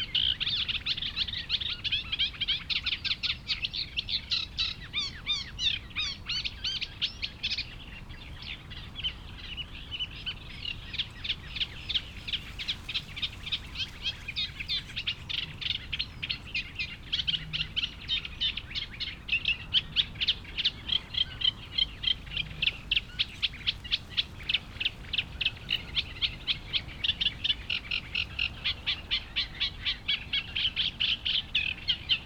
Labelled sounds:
Eurasian Reed Warbler (Acrocephalus scirpaceus)
- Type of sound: song